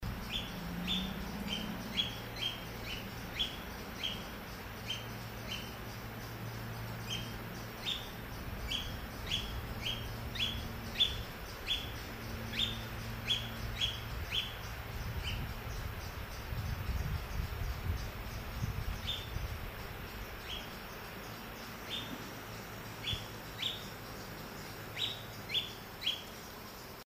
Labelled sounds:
Olivaceous Woodcreeper (Sittasomus griseicapillus)
- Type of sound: call
- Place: Tijuca National Park - RJ, Brazil
- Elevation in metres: 600
- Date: 2009-05-03 09:30